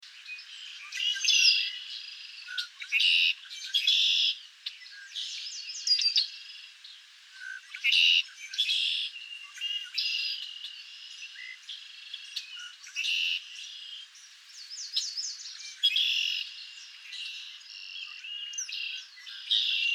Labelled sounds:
Red-winged Blackbird (Agelaius phoeniceus)
- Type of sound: call, song
- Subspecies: phoeniceus
- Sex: female, male
- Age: adult
- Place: Tawas Point State Park (near East Tawas), Iosco County, Michigan, United States
- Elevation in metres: 180
- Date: 2023-05-17 17:18
- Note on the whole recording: songs and calls from a small colony